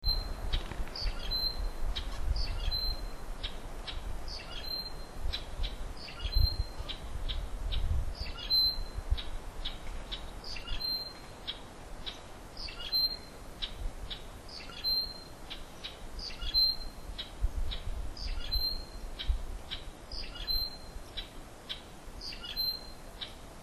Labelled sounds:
Rusty Blackbird (Euphagus carolinus)
- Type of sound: Call, song
- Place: Near Watch Lake, Cariboo, British Columbia, Canada
- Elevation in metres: 1300
- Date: 2010-06-16 10:50
- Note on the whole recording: Vocalizations given by male Rusty Blackbird near its nest site, while mobbing a Common Raven